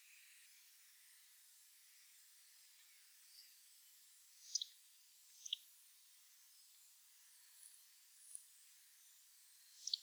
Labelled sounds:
Yellowhammer (Emberiza citrinella)